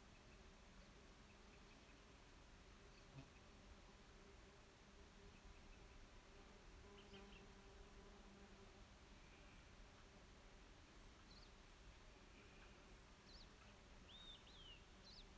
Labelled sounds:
Olive-sided Flycatcher (Contopus cooperi)